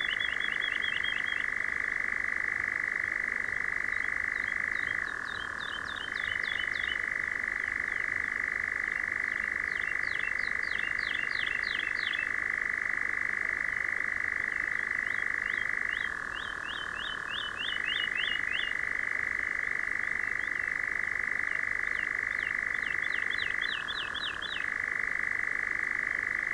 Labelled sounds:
European Nightjar (Caprimulgus europaeus)
- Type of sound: song